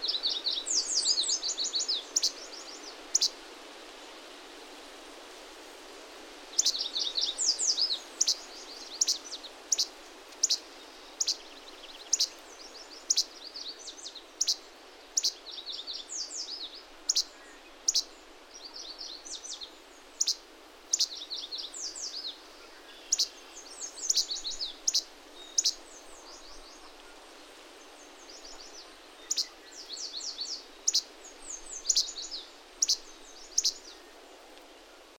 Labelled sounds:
American Yellow Warbler (Setophaga aestiva)